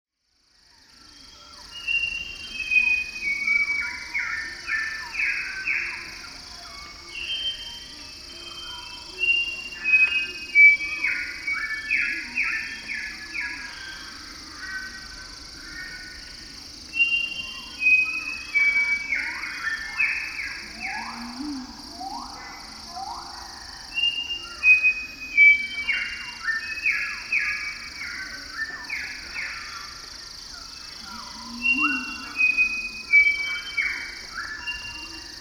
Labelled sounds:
Grey Whistler (Pachycephala simplex)
- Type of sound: song
- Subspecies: griseiceps
- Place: near Malagufuk, Klasow Valley, Sorong, Papua Barat, Indonesia
- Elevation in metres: 100
- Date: 2019-08-21 06:00
- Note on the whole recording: At least two birds singing at dawn